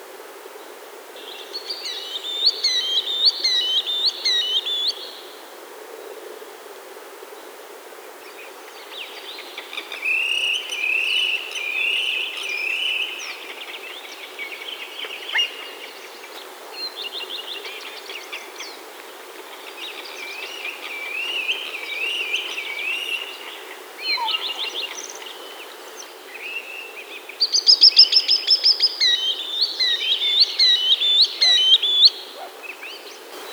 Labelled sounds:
Spotted Redshank (Tringa erythropus)
- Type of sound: song
- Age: adult
- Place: Karhu Kuusamo, Koillismaa, Pohjois-Pohjanmaa, Finland
- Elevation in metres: 280
- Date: 2023-05-17 04:00
- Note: Birds in breeding area in forest marsh near the Russian border (500 mtrs) Overnight recording with Brown bear, Wolverine and Wolf passing through. Green sandpiper 0:01 0:29 Spotted redshank 0:10